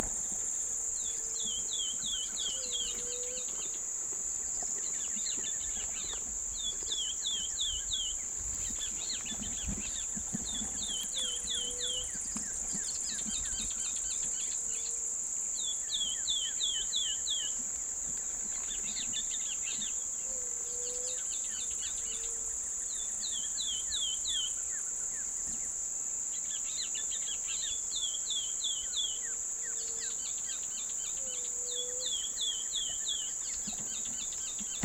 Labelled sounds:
Rufous-crowned Greenlet (Hylophilus poicilotis)
- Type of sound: call, duet, song, subsong
- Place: San Ramon (near San Ramón), Mamore, Beni Department, Bolivia
- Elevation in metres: 140
- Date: 2022-04-16 10:35
- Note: The ID is uncertain because the birds have no grey-eyes. The birds lacks the thin dark streaks on the cheeks which are in Brazil on both species. However this might be difficult to see in the field. Two different birds singing different songs a kind of duet?